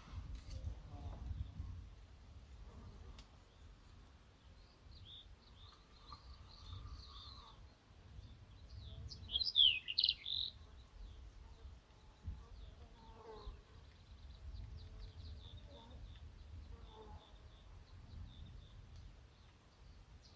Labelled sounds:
Black-headed Bunting (Emberiza melanocephala)
- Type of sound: song